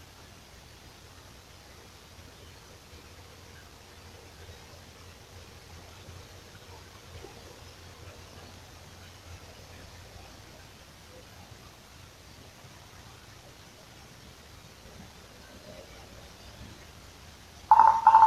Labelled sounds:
Northern Raven (Corvus corax)